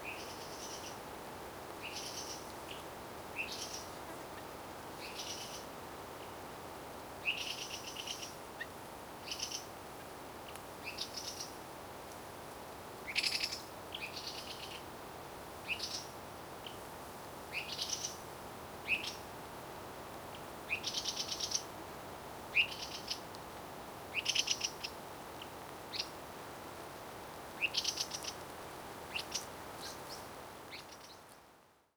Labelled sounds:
Streak-breasted Scimitar Babbler (Pomatorhinus ruficollis)
- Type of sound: call